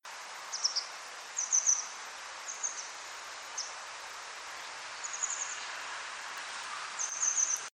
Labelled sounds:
Grey Wagtail (Motacilla cinerea)
- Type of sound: alarm call, call, flight call
- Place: Plouézec, Côtes-d'Armor, Bretagne, France
- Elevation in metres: 20
- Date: 2020-09-19 15:30